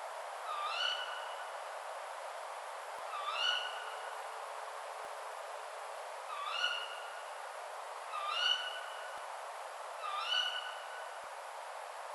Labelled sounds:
Tawny Owl (Strix aluco)
- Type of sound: call